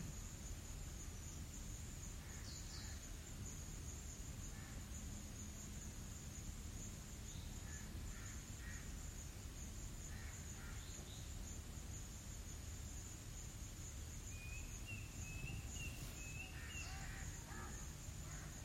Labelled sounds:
Klaas's Cuckoo (Chrysococcyx klaas)